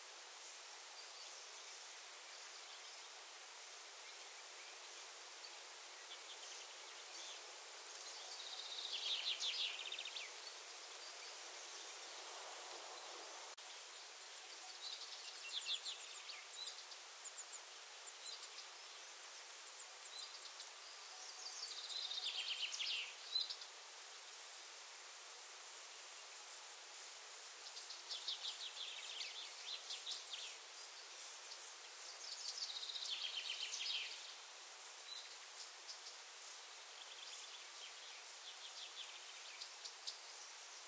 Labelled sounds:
Common Redstart (Phoenicurus phoenicurus)